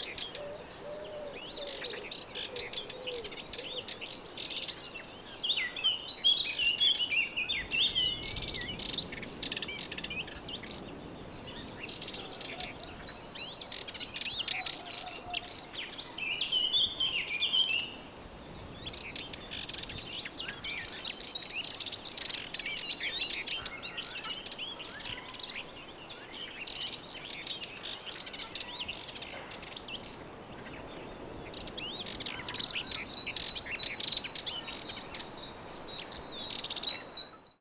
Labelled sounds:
Sardinian Warbler (Curruca melanocephala)
- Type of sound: song